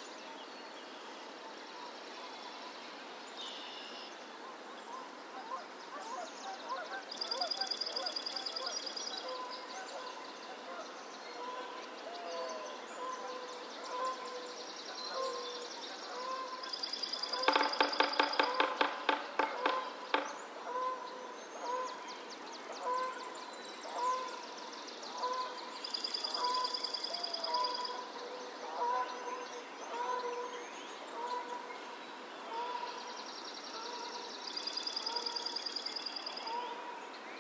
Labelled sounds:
Yellow-bellied Sapsucker (Sphyrapicus varius)
- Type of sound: drumming